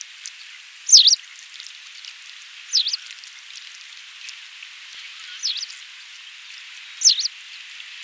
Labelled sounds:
White Wagtail (Motacilla alba)
- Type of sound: flight call
- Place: Hyères, Var, Provence-Alpes-Côte d'Azur, France
- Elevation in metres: 0
- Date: 2017-03-16 10:00